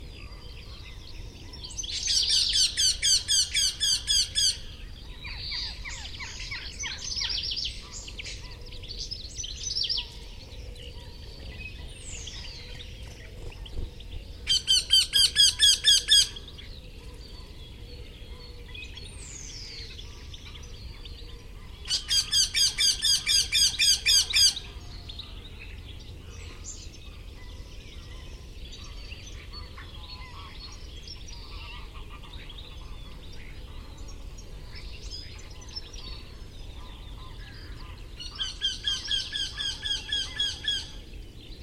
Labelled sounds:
Eurasian Wryneck (Jynx torquilla)
- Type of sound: song
- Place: Häcklebergsviken, Trögden, Uppsala län, Sweden
- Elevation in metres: 0
- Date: 2018-05-10 06:10
- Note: SNR 43dB(ISO/ITU) 50dB(A)